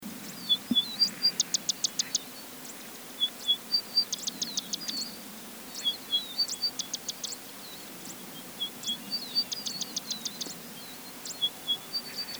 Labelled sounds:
Cloud Cisticola (Cisticola textrix)
- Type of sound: song
- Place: Vlaklaagte Grasslands, Bronkhorstspruit, Gauteng, South Africa
- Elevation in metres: 1400
- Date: 2016-12-31 07:00
- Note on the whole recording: A bird displaying way, way up in the sky (living up to its name). Above short, open grassland. Quite soft, so recording amplified somewhat. The raspy calls later on in the clip are from Desert Cisticolas and the "raspberries" are from a Black-chested Prinia